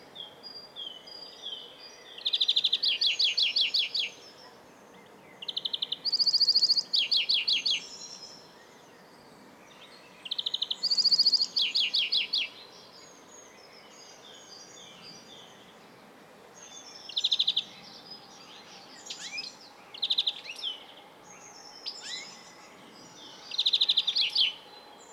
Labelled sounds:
European Greenfinch (Chloris chloris)
- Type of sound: song
- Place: D, NW, LEV, Opladen. Imbacher Weg, Garten und Gartenbrachen, Germany
- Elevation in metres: 80
- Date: 2023-04-08 16:35